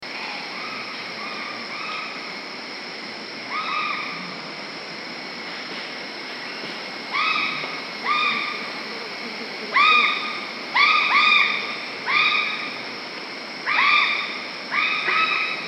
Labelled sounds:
Grey Crow (Corvus tristis)
- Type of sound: call, flight call
- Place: North Salawati, Raja Ampat, West Papua, Indonesia
- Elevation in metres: 60
- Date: 2013-08-01 12:38